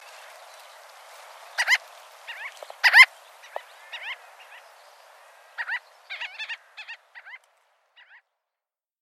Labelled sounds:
Gull-billed Tern (Gelochelidon nilotica)
- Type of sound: flight call
- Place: Cabras, Provincia di Oristano, Sardegna, Italy
- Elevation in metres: 20
- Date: 2017-05-14 20:00